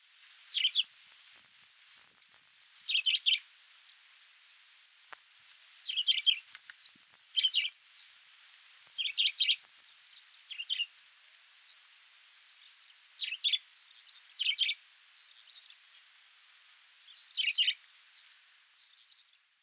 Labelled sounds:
Sahel Bush Sparrow (Gymnoris dentata)
- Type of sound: call
- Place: Kati, Koulikoro, Mali
- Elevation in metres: 550
- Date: 2018-10-28 10:30
- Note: Pair, probably just one bird calling while perched in small tree